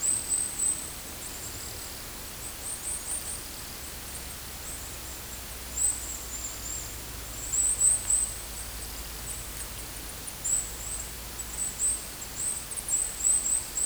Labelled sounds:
Wood Cricket (Nemobius sylvestris)
- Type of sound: calling song